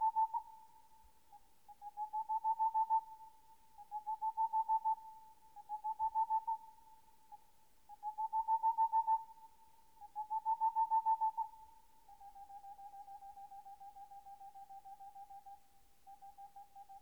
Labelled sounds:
Boreal Owl (Aegolius funereus)
- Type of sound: song